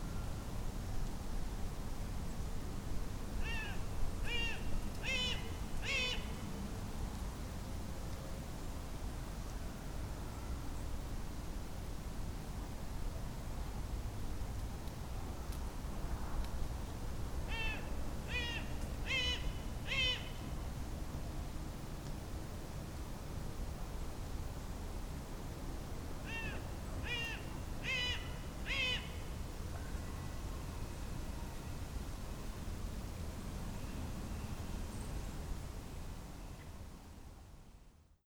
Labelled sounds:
Common Buzzard (Buteo buteo)
- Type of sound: call